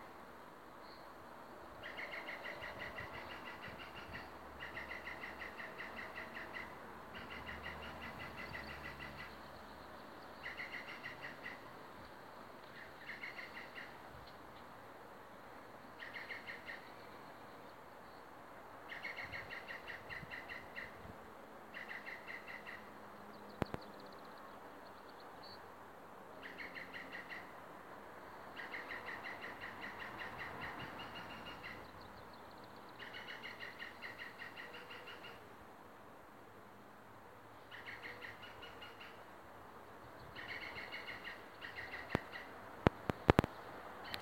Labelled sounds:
European Green Woodpecker (Picus viridis)
- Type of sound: alarm call